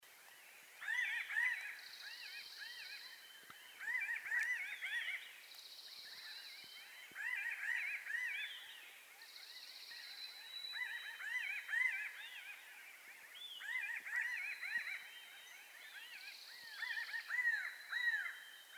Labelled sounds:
Pinyon Jay (Gymnorhinus cyanocephalus)
- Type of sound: call
- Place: La Corona Arriba, Sierra San Pedro Martir, Baja California, Mexico
- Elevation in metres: 2400
- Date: 2006-05-10